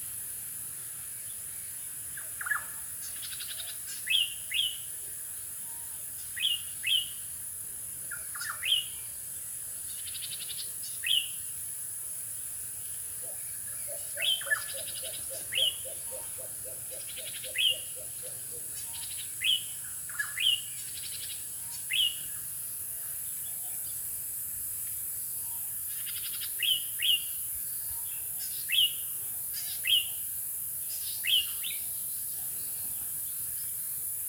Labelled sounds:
Golden-headed Cisticola (Cisticola exilis)
- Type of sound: song